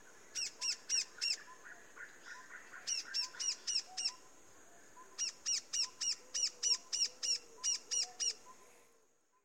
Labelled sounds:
Singing Cisticola (Cisticola cantans)
- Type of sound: call
- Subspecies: swanzii
- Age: adult
- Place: Mont Tonkoui (lower area), Man, Montagnes District, Ivory Coast
- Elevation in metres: 800
- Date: 2020-01-10 08:00